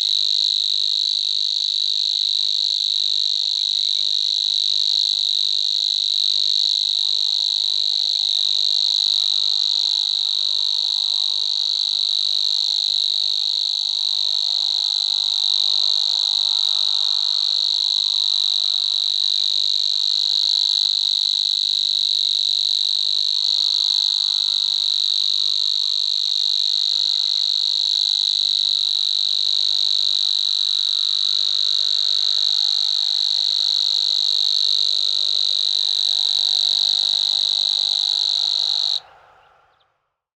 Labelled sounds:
Savi's Warbler (Locustella luscinioides)
- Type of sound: song